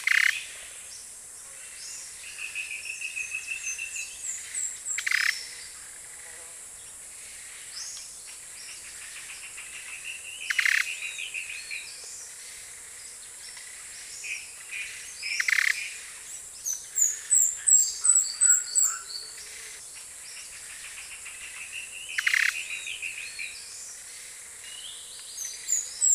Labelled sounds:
Speckled Spinetail (Cranioleuca gutturata)
- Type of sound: song